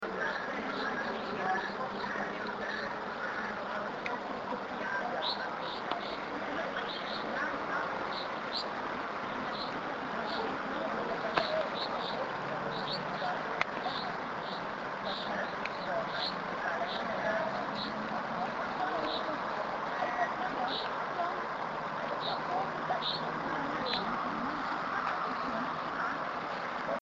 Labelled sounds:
White-winged Swallow (Tachycineta albiventer)
- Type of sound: call
- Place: Londrina, Paraná state, Brazil
- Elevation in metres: 610
- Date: 2006-07-26 12:10